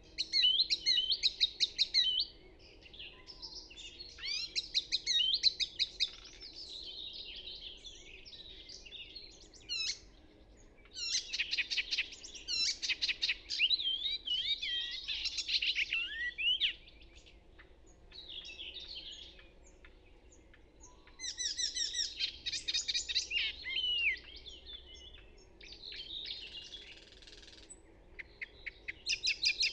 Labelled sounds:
Icterine Warbler (Hippolais icterina)